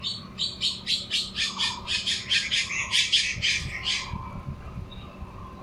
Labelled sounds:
Taiwan Blue Magpie (Urocissa caerulea)
- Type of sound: call
- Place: Taiwan, New Taipei City
- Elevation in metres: 280
- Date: 2020-03-06 09:00